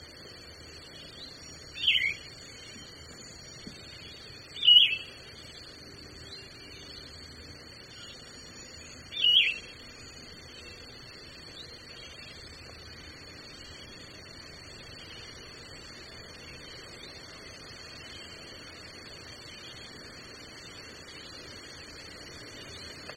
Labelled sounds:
Yellow-throated Vireo (Vireo flavifrons)
- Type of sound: song